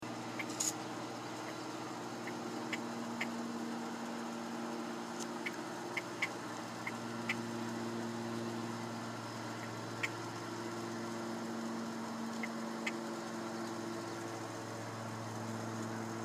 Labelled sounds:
Least Bittern (Ixobrychus exilis)
- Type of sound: alarm call
- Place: Imperial National Wildlife Refuge, Yuma County, Arizona, United States
- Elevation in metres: 60
- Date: 2014-05-09 06:00
- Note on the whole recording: I was alerted to this birds presence when it made the LEBIs typical kek-kek-kek call and moved my kayak to the origin of the sound at the edge of some dense marsh grass. I could hear the bird moving around so I knew it was in there and then it started making this vocalization when I was about 15 ft away. I had never heard a LEBI do this before so I thought there might also be a CLRA in there. I played the similar CLRA call and this bird responded immediately, making me think there was indeed a CLRA nearby. But a moment later the bittern emerged and continued to make this vocalization as I watched it and got a video of it